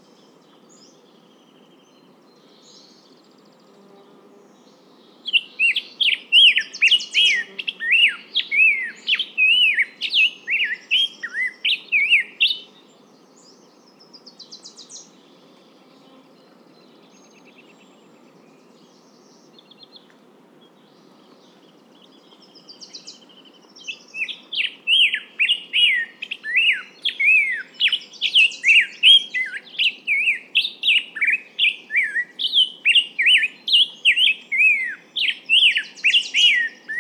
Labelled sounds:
Black-headed Grosbeak (Pheucticus melanocephalus)
- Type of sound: song